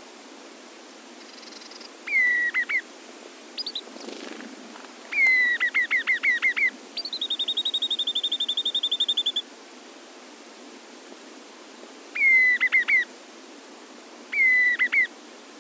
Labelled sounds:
Common Babbler (Argya caudata)